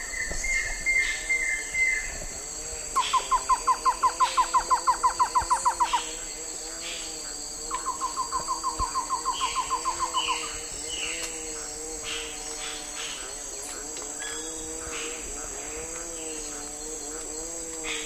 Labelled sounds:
Cocha Antshrike (Thamnophilus praecox)
- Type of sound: song